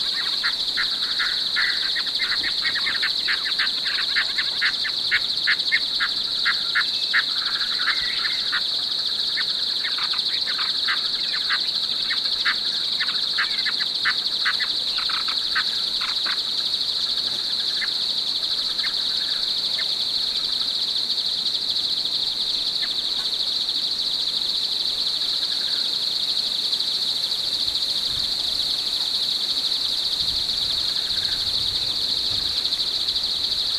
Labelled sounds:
Tanzanian Illadopsis (Illadopsis distans)